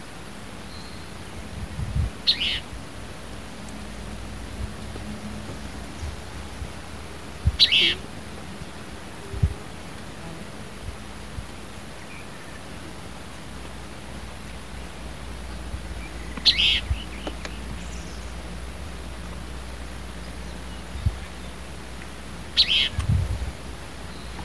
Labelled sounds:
Lesser Elaenia (Elaenia chiriquensis)
- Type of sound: call
- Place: Puerto López, Meta, Colombia
- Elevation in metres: 200
- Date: 2019-02-07 11:02